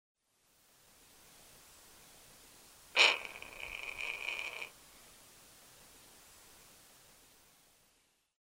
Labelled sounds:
Black-collared Hawk (Busarellus nigricollis)
- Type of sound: alarm call
- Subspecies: leucocephalus
- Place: Formosa, Argentina